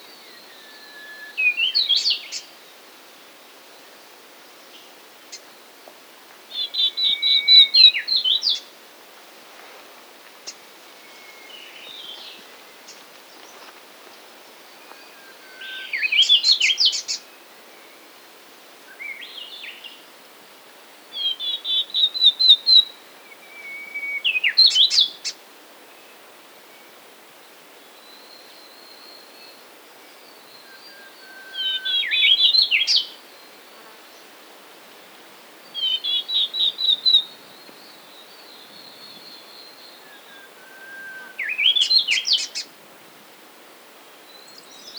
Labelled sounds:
Philippine Bush Warbler (Horornis seebohmi)
- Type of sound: call, song
- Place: Luzon; Mt. Polis, Philippines
- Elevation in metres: 1900
- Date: 1985-03-03 07:00
- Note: In dense vegetation and and grass on steep bank above the road